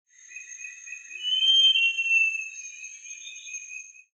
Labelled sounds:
Great Jacamar (Jacamerops aureus)